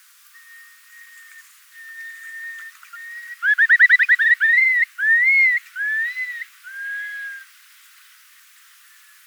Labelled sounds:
Long-billed Curlew (Numenius americanus)
- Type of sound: call
- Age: adult
- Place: Road 16 NE, Grant County, Washington, United States
- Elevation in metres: 400
- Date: 2021-03-27 15:39
- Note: Bird lifting off ground, most likely a female, but not sure. Single repeated note is male bird in display flight. Both birds in agricultural field